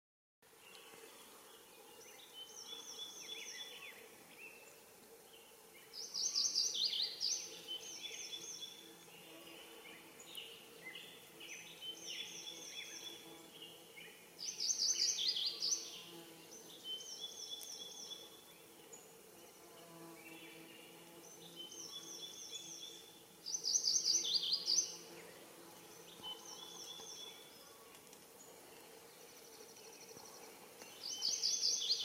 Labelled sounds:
MacGillivray's Warbler (Geothlypis tolmiei)
- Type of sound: song
- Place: Vancouver Island (near Victoria), Capital, British Columbia, Canada
- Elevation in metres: 60
- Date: 2021-05-23 08:00